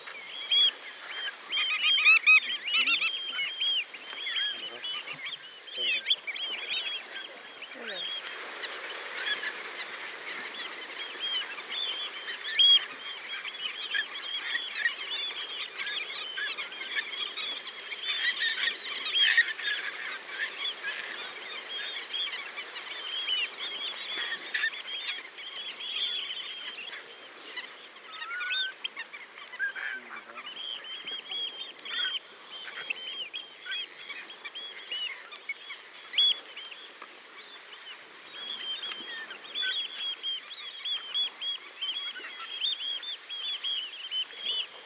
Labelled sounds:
Bar-tailed Godwit (Limosa lapponica)
- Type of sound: flight call
- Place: Saint-Quentin-en-Tourmont, Somme, Hauts-de-France, France
- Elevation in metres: 10
- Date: 2020-10-17 07:30
- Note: Black-tailed Godwit at the end of the recording (nice comparison...)